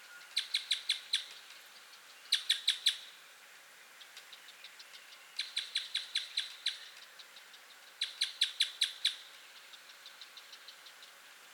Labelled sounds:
Grey-headed Kingfisher (Halcyon leucocephala)
- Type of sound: call